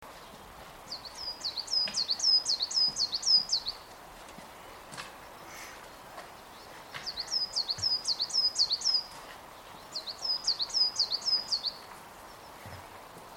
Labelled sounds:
Coal Tit (Periparus ater)
- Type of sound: song
- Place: Fiskarsinmäki, Lasilaakso, Espoo, Uusimaa, Finland
- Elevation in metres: 10
- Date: 2015-04-06 11:41